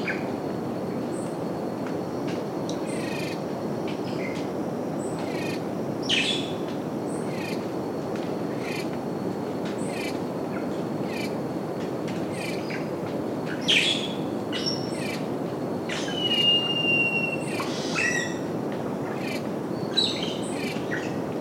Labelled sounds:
Red-bellied Grackle (Hypopyrrhus pyrohypogaster)